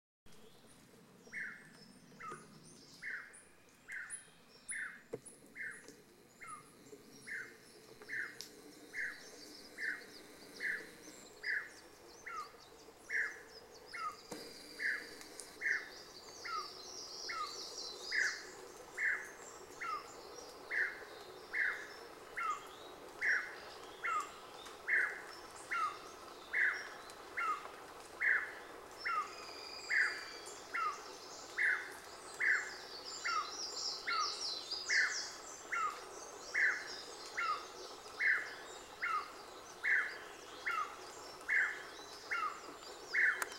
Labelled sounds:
Tawny-breasted Tinamou (Nothocercus julius)
- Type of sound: song
- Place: Ventanas Peak Road, Jardin, Antioquia, W Andes, Colombia
- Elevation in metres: 2600
- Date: 2015-04-17 06:00